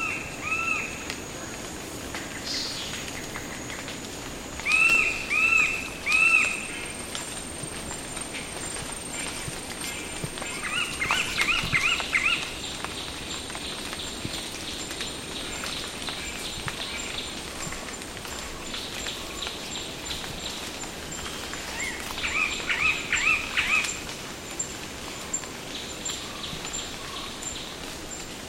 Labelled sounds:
Banded Woodpecker (Chrysophlegma miniaceum)
- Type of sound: call